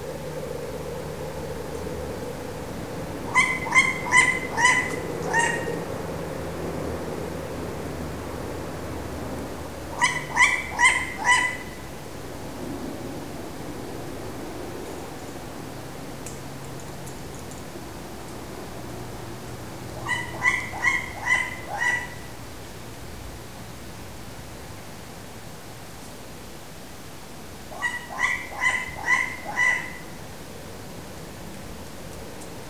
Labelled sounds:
Long-eared Owl (Asio otus)
- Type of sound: call